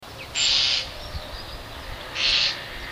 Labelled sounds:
Common Starling (Sturnus vulgaris)
- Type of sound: begging call
- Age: juvenile
- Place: Parentis-en-Born, Landes forest, Aquitaine, France
- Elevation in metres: 40
- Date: 2013-04-18 14:00
- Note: Not modified recording. Call coming from trees, oaks and pines around the garden. Typical call of juvenile begging from food while following the adults